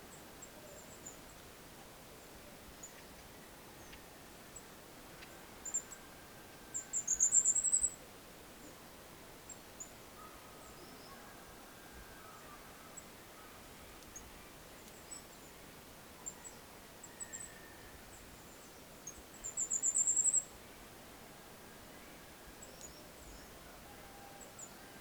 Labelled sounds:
Common Firecrest (Regulus ignicapilla)
- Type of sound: call